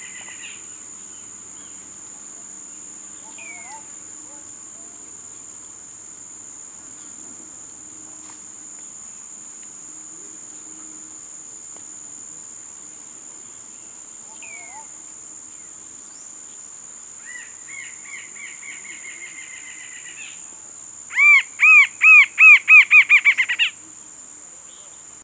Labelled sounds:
Rufous-winged Antshrike (Thamnophilus torquatus)
- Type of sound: song